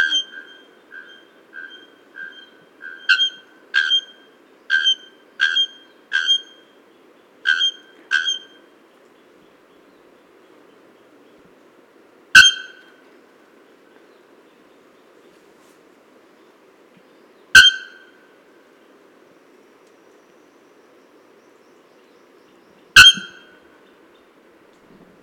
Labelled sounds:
Bare-throated Bellbird (Procnias nudicollis)
- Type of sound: Song?